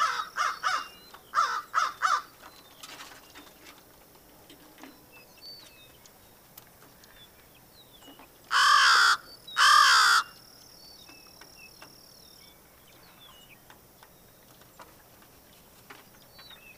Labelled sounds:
American Crow (Corvus brachyrhynchos)
- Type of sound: call